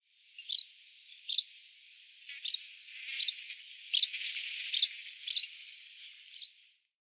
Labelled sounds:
Berthelot's Pipit (Anthus berthelotii)
- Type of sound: call
- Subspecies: berthelotii
- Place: Tenerife (near Arona), Santa Cruz de Tenerife, Canarias, Spain
- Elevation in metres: 20
- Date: 2016-02-15 10:30